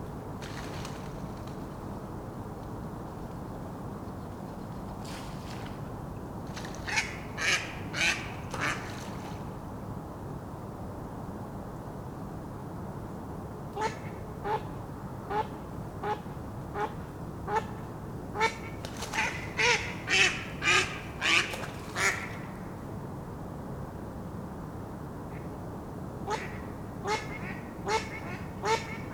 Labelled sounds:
Mallard (Anas platyrhynchos)
- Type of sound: autumn call